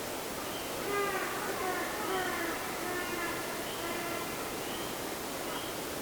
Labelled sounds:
Silvery-cheeked Hornbill (Bycanistes brevis)
- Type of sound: call
- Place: Dibililo camp, Mafwemiro forest, Mpwapwa, Dodoma Region, Tanzania
- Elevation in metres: 1972
- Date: 2019-06-10 06:22